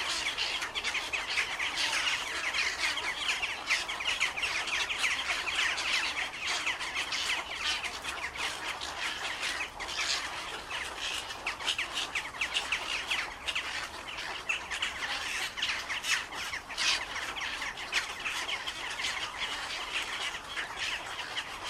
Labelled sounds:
Western Cattle Egret (Bubulcus ibis)
- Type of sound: call